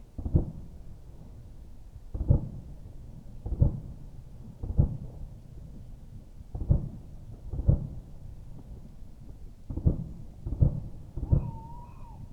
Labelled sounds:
Tawny Owl (Strix aluco)
- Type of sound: call